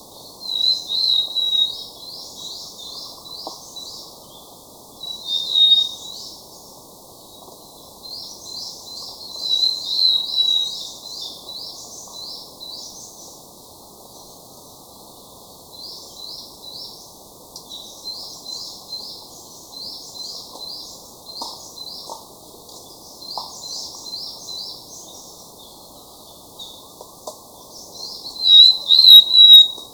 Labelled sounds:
Swynnerton's Robin (Swynnertonia swynnertoni)
- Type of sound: song
- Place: Suni camp, Chita Forest, southern Udzungwa Scarp, Tanzania
- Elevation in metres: 1502
- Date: 2019-07-12 06:59
- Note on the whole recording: Volume increase and a high pass filter using Audacity. Also, applied a Stop band filter